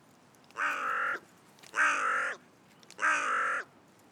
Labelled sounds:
Carrion Crow (Corvus corone)
- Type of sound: alarm call, call
- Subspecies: corone
- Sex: male
- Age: adult
- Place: Jardin des Plantes, Paris, Paris, Île-de-France, France
- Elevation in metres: 40
- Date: 2019-12-14 16:30
- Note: Rei (nesting male) in click-prefixed territorial cawing against other crows flying overhead. Distance: <1m Equipment: Tascam DR-100mkIII + Sennheiser ME66/K6 + Rycote Super Softie Edits: none